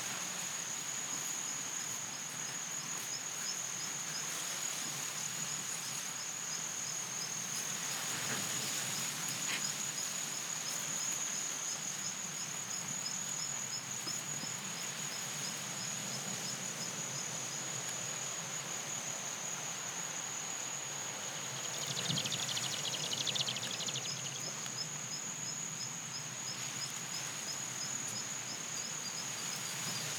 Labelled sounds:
Marsh Grassbird (Helopsaltes pryeri)